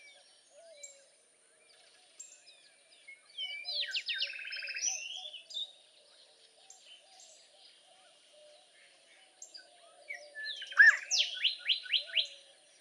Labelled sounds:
Elegant Quail (Callipepla douglasii)